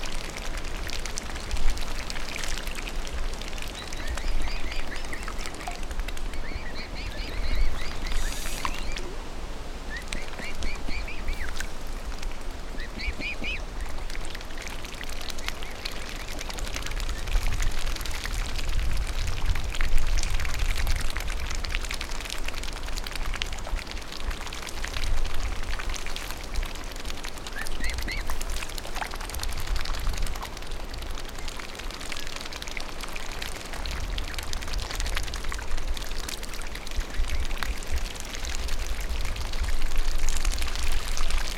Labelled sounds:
Mute Swan (Cygnus olor)
- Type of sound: call